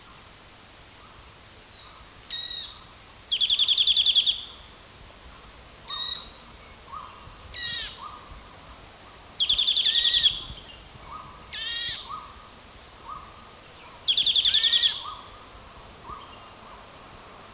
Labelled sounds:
Chestnut-vented Nuthatch (Sitta nagaensis)
- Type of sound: call, song
- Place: Doi Inthanon National Park, KM 37.5, Thailand
- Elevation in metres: 1700
- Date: 1986-01-26 17:00
- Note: One in dead, tall tree above nest hole 15m up. Evergreen forest along Mae Chaem Road. Call of partner close by